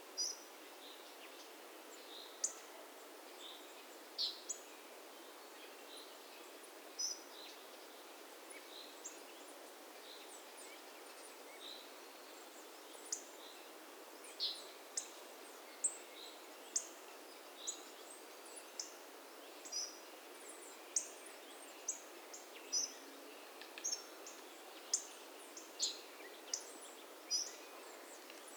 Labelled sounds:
Hawfinch (Coccothraustes coccothraustes)
- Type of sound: song